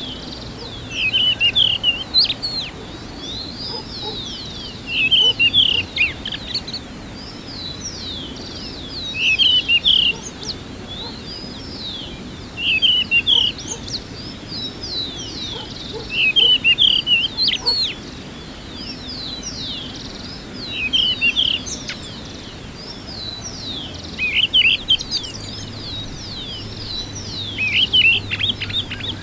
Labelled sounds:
Chiguanco Thrush (Turdus chiguanco)
- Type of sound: song